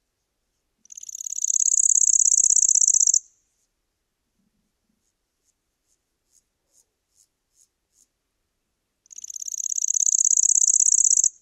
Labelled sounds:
Lanceolated Warbler (Locustella lanceolata)
- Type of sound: song